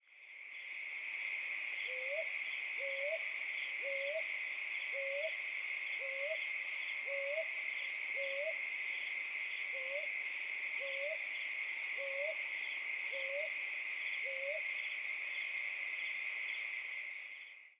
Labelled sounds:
Hume's Hawk-Owl (Ninox obscura)
- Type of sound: song
- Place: Chidiya Tapu, South Andaman, Andaman and Nicobar Islands, India
- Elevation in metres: 60
- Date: 2022-12-11 19:00